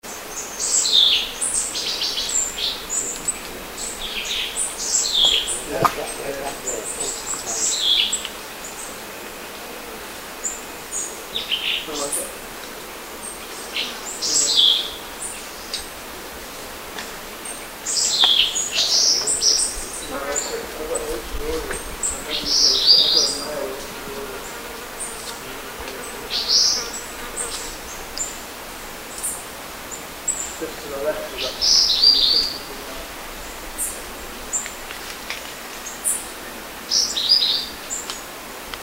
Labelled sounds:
Yellow-throated Euphonia (Euphonia hirundinacea)
- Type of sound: song
- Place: Tikal National Park, Peten, Guatemala
- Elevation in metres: 240
- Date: 2013-03-10 10:00